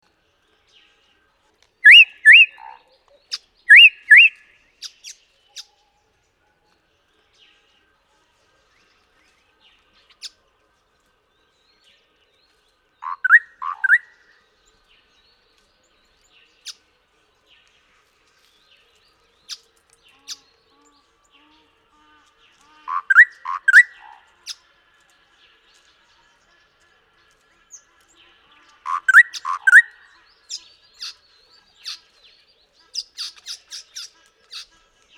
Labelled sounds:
Slate-colored Boubou (Laniarius funebris)
- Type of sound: song
- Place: Simbo Resort, Lake Langano, Ethiopia
- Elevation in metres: 1600
- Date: 2014-12-28 06:30
- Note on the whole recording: natural vocalization; song from one of a pair of birds moving through the dense crown of a tree in dry forest at the base of a tall cliff